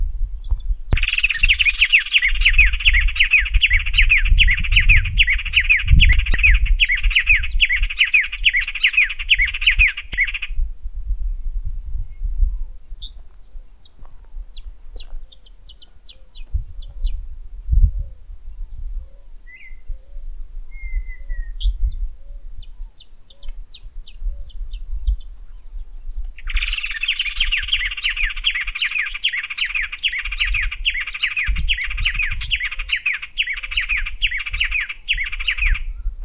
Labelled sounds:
White-rumped Tanager (Cypsnagra hirundinacea)
- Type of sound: duet, song
- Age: adult
- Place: Santa Rita do Novo Destino, Goiás, Chácara Jayrson, Brazil
- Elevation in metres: 500
- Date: 2021-02-04 9:47